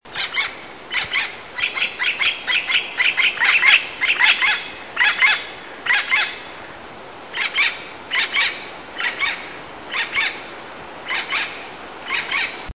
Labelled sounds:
Orange-winged Amazon (Amazona amazonica)
- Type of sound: song
- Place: Weg naar zee, Suriname
- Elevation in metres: 1
- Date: 1983-12-18 17:45